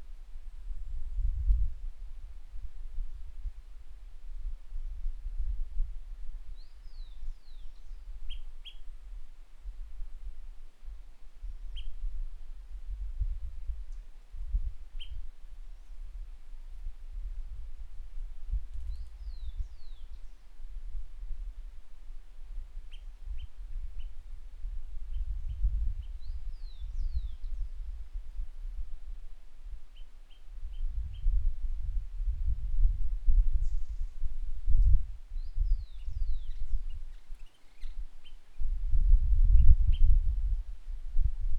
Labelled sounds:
Smoke-colored Pewee (Contopus fumigatus)